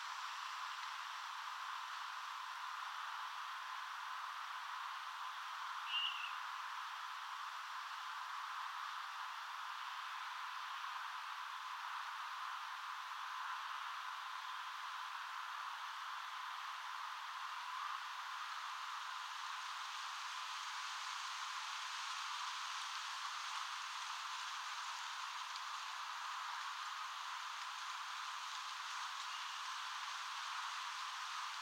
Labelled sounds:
Water Rail (Rallus aquaticus)
- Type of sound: nocturnal flight call